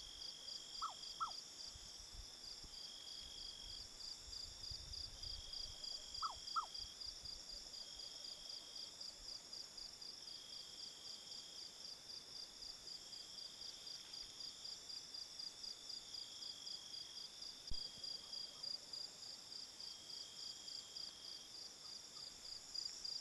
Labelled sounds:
Nubian Nightjar (Caprimulgus nubicus)
- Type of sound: song